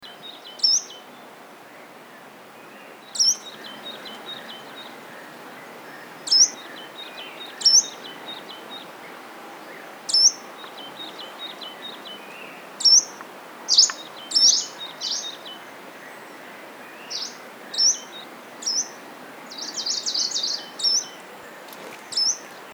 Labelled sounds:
Sichuan Leaf Warbler (Phylloscopus forresti)
- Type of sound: call
- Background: Phylloscopus trochiloides (call)
- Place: Baxi Forest, nr RuoErGai, Sichuan, China
- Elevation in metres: 3500
- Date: 2013-06-03 07:35